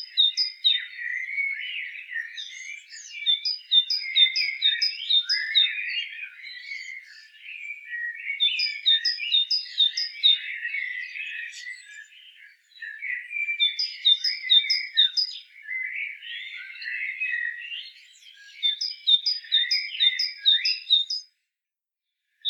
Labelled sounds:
Great Tit (Parus major)
- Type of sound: song